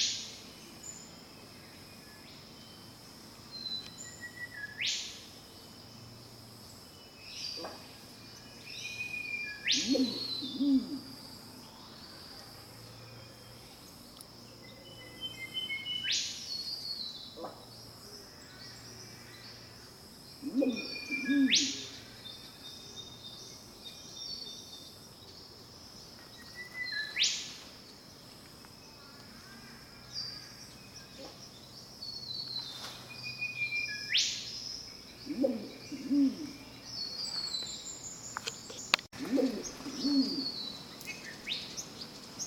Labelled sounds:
Wompoo Fruit Dove (Ptilinopus magnificus)
- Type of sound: song